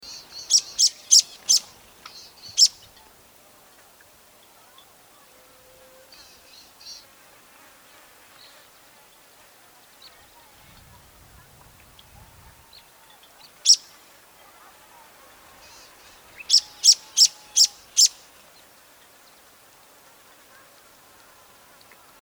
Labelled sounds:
Cut-throat Finch (Amadina fasciata)
- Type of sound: call
- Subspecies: alexanderi
- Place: Filtu area, Oromia, Ethiopia
- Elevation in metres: 1400
- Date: 2015-12-18